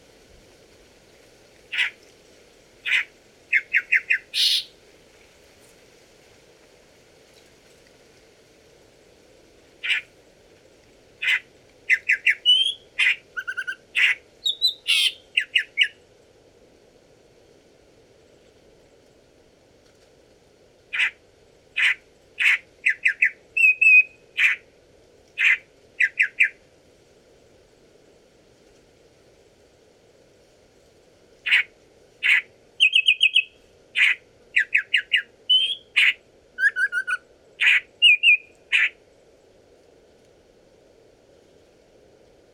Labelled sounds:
Tuamotu Reed Warbler (Acrocephalus atyphus)
- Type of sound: song